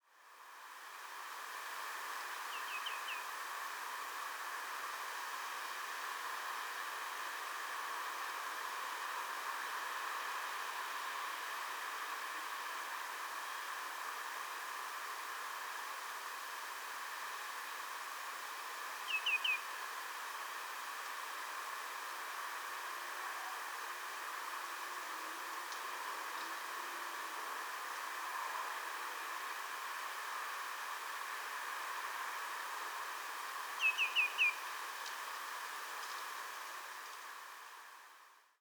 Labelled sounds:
Common Greenshank (Tringa nebularia)
- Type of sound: nocturnal flight call
- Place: Hampden Park, East Sussex, United Kingdom
- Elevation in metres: 20
- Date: 2023-08-20 22:00